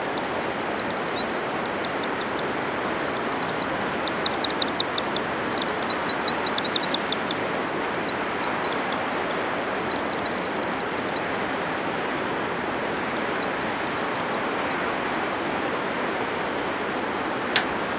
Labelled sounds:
Common Sandpiper (Actitis hypoleucos)